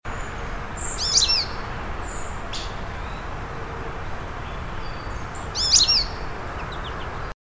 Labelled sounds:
American Goldfinch (Spinus tristis)
- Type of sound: call
- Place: Swan Lake, Victoria, Vancouver Island, BC, Canada
- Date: 2012-07-11 07:07